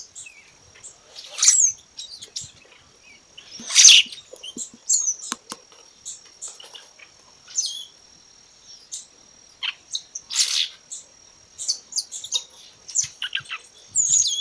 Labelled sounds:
Screaming Cowbird (Molothrus rufoaxillaris)